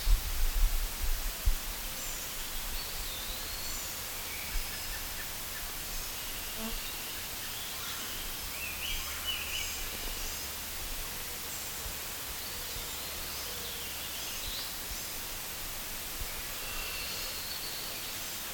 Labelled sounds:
Blue-grey Gnatcatcher (Polioptila caerulea)
- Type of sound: call